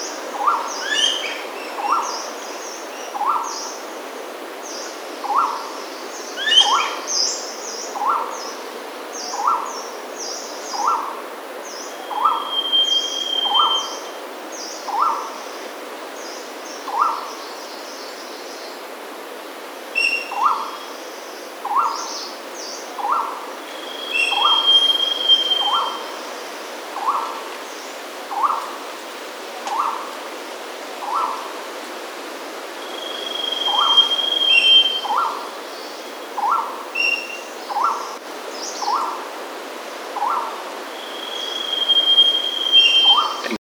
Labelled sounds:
Indochinese Green Magpie (Cissa hypoleuca)
- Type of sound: call
- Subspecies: hypoleuca
- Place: Trail to Mt Bidoup peak, Dalat, Vietnam
- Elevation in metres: 1850
- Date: 2014-03-05 11:49